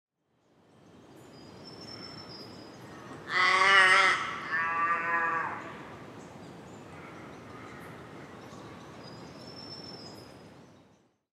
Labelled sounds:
Forest Raven (Corvus tasmanicus)
- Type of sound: call
- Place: Nietta, Central Coast Council, Tasmania, Australia
- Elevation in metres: 500
- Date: 2020-11-23 17:30